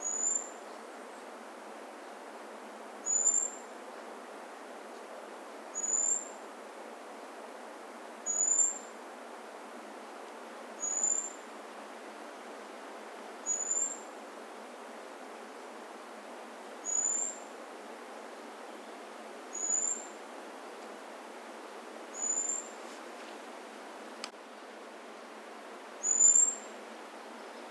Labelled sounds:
Wrenthrush (Zeledonia coronata)
- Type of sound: call